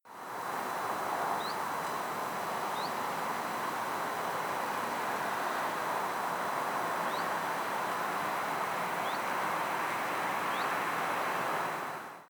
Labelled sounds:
Common Chiffchaff (Phylloscopus collybita)
- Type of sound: call
- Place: Monument A Georges Brugmann (near Jette), Bruxelles, Belgium
- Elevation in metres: 40
- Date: 2019-09-15 07:09